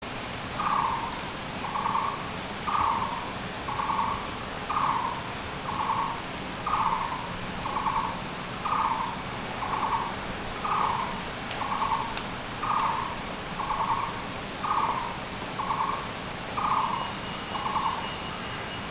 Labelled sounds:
Taiwan Barbet (Psilopogon nuchalis)
- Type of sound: song
- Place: Geosciences, National Taiwan University, Taipei City, Taiwan
- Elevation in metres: 15
- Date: 2011-04-07 12:02